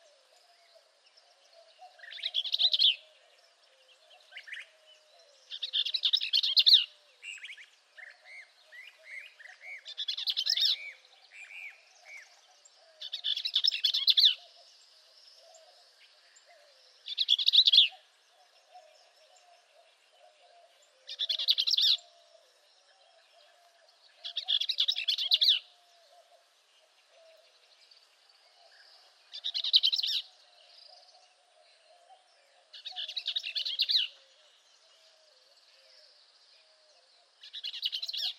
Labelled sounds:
Bell's Vireo (Vireo bellii)
- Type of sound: song